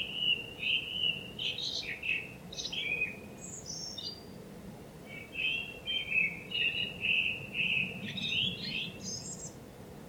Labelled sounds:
Song Thrush (Turdus philomelos)
- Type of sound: song